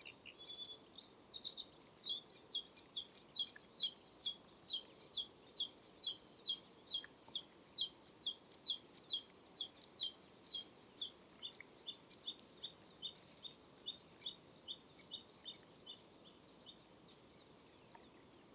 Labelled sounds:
Bluethroat (Luscinia svecica)
- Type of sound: song